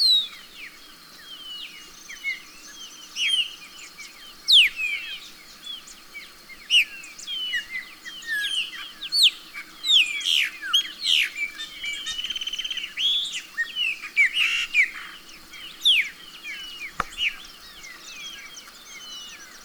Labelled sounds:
Chopi Blackbird (Gnorimopsar chopi)
- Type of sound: song